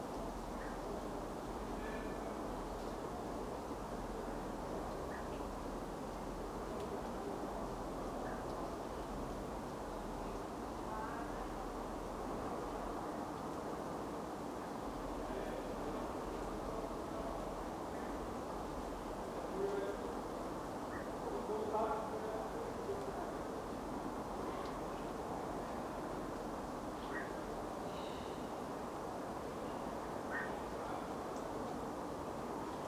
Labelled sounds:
Black-crowned Night Heron (Nycticorax nycticorax)
- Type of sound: flight call
- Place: tuin Guus, Laplacestraat Amsterdam, Netherlands
- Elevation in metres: 0
- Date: 2019-06-30 02:12
- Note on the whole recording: NFCs of a passing (probably local) bird Recorded in an urban garden in Amsterdam-Watergraafsmeer (east part of the city), surrounded by houses of 10 meters high. The garden itself is at 5 meter below sea level